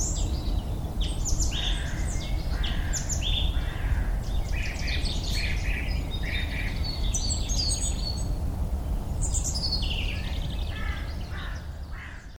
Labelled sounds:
Song Thrush (Turdus philomelos)
- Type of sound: song